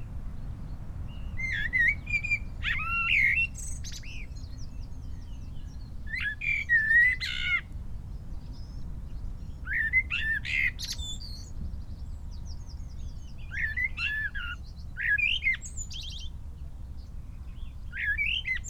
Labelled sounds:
Common Blackbird (Turdus merula)
- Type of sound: song